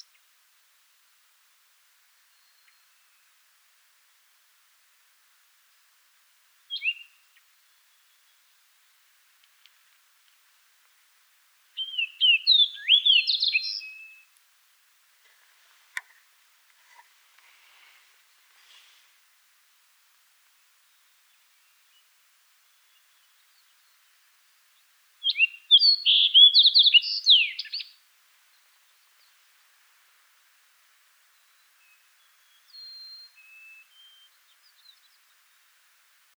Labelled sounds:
Slate-colored Fox Sparrow (Passerella schistacea)
- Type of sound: song